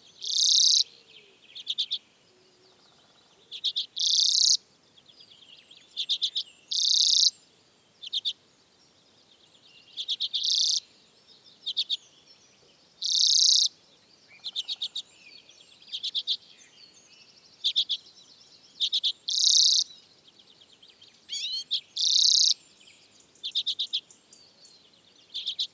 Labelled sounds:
Lesser Redpoll (Acanthis cabaret)
- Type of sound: song